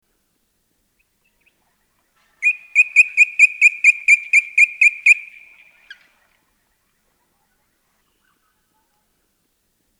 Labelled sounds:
Australian Ringneck (Barnardius zonarius)
- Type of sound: call
- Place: Gluepot, South Australia, Australia
- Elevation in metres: 70
- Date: 2016-01-16 08:10
- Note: Calls from a single bird flying through short but dense mallee